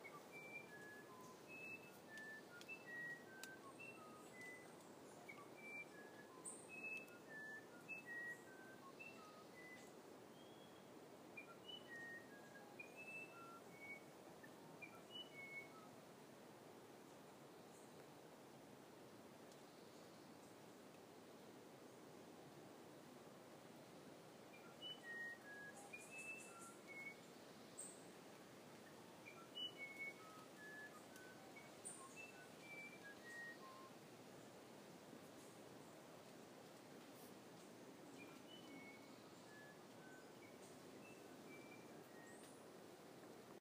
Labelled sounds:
Musician Wren (Cyphorhinus arada)
- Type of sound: song
- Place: Piamonte, Cauca, Colombia
- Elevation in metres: 950
- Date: 2017-02-01 14:30